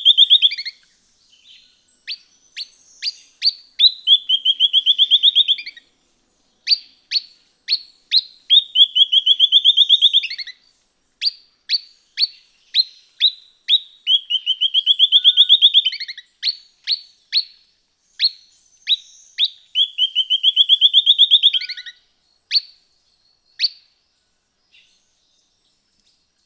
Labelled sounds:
Scaly-throated Leaftosser (Sclerurus guatemalensis)
- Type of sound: song